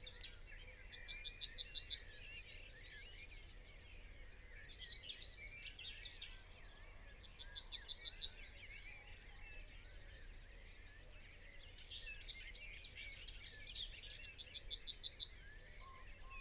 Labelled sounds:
Yellowhammer (Emberiza citrinella)
- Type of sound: song